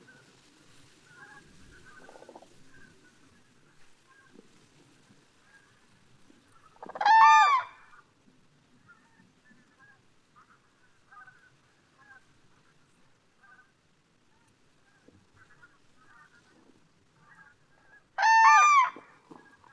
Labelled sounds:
Common Crane (Grus grus)